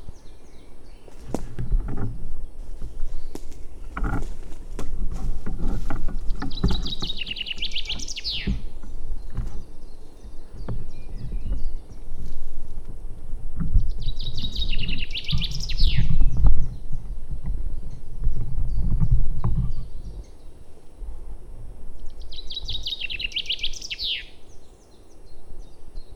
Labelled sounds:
Common Chaffinch (Fringilla coelebs)
- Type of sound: song